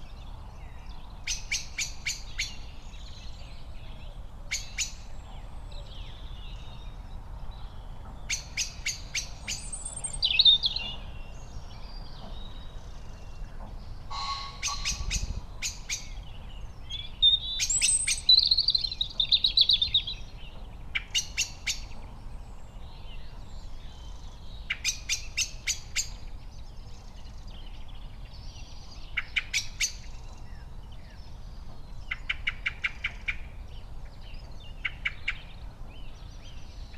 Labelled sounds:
Common Blackbird (Turdus merula)